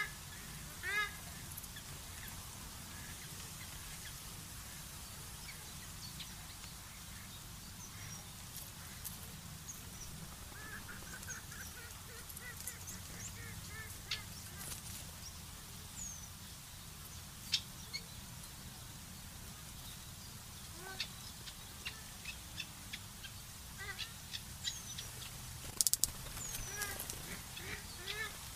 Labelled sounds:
African Reed Warbler (Acrocephalus baeticatus)